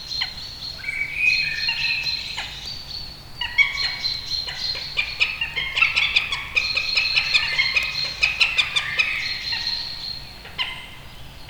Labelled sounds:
Northern Goshawk (Accipiter gentilis)
- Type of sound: call